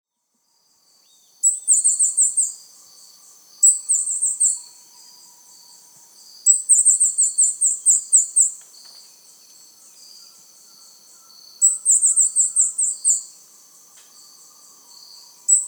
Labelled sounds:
White-chinned Sapphire (Chlorestes cyanus)
- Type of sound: song
- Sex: male
- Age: adult
- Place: RPPN Estação Veracel, Santa Cruz Cabrália, Bahia, Brazil
- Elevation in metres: 90
- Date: 2019-09-28 06:00